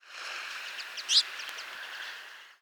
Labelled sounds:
Twite (Linaria flavirostris)
- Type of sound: flight call
- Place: Sääre, Saaremaa Parish, Saare County, Estonia
- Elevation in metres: 0
- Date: 2022-10-27 09:00